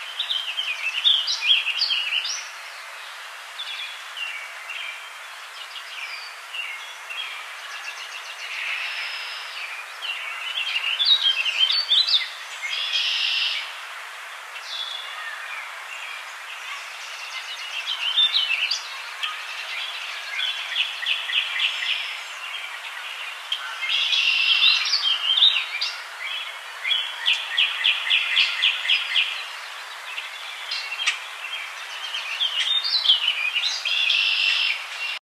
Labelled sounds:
Warbling Vireo (Vireo gilvus)
- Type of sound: song